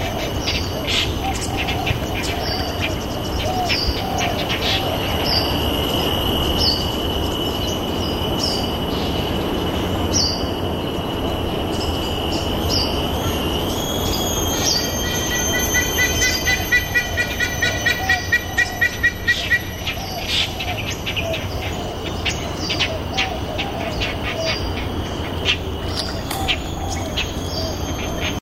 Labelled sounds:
White-bellied Sea Eagle (Haliaeetus leucogaster)
- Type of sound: call